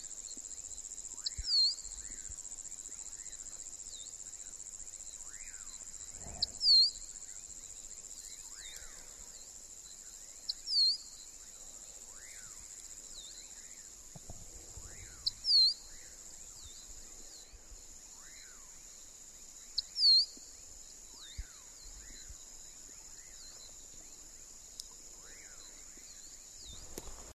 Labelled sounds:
Spot-tailed Nightjar (Hydropsalis maculicaudus)
- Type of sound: song